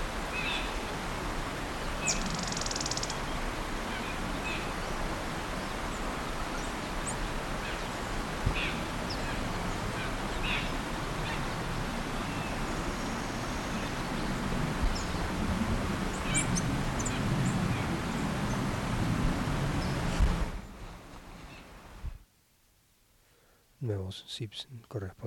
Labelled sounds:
Golden-plumed Parakeet (Leptosittaca branickii)
- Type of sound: call